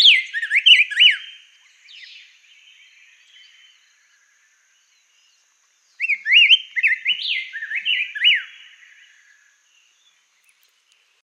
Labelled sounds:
Yellow Grosbeak (Pheucticus chrysopeplus)
- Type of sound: song